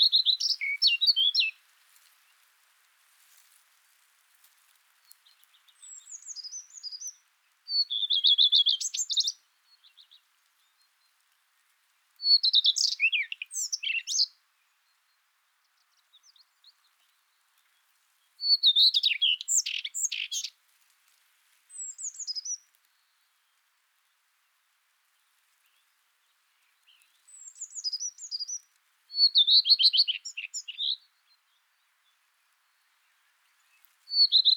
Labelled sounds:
Common Redstart (Phoenicurus phoenicurus)
- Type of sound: song